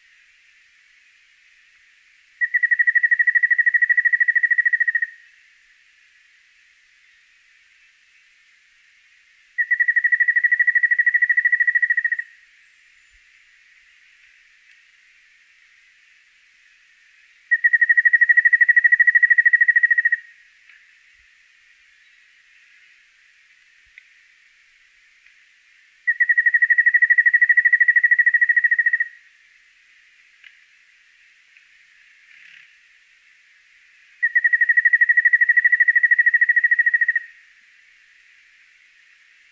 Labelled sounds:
Chestnut Antpitta (Grallaria blakei)
- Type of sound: song